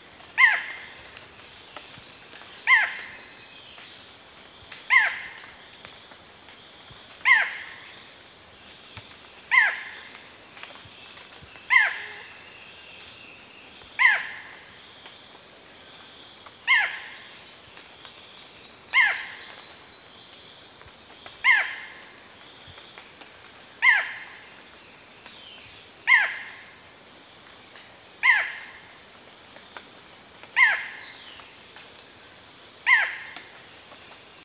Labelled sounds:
Barred Forest Falcon (Micrastur ruficollis)
- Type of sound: call